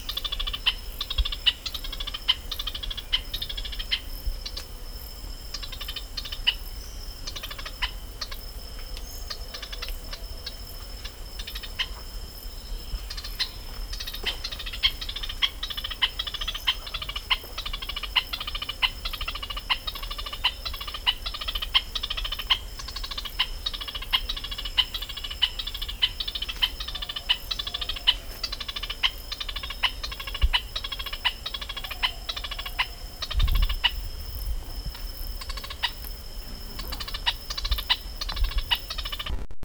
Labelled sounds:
Rufous-capped Spinetail (Synallaxis ruficapilla)
- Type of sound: song